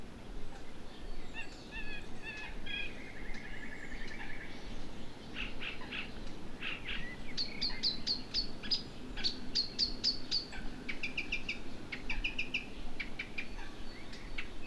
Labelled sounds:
Eurasian Reed Warbler (Acrocephalus scirpaceus)
- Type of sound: mimicry, song
- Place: Plänterwald, Berlin, Germany
- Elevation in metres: 40
- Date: 2019-05-05 06:30
- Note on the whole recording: same bird as XC472136, mimicry of juvenle common starling at 0:05, blackbird alarm call at 0:07 and barn swallow at 0:35 and 0:45